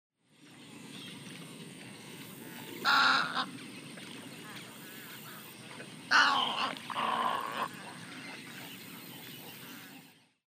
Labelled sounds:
Snowy Egret (Egretta thula)
- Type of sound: call
- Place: Viera Wetlands, Florida, United States
- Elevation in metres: 10
- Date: 2013-07-11 08:46
- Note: calling from feeding flock